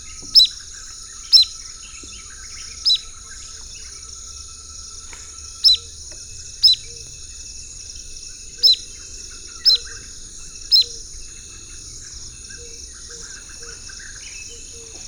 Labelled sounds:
Black Bee-eater (Merops gularis)
- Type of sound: call